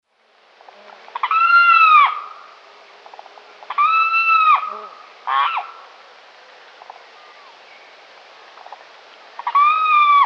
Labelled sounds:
Limpkin (Aramus guarauna)
- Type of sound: song
- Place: Estancia La Verdosa, 25 de Mayo, Buenos Aires, Argentina
- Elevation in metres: 25
- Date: 2001-10-20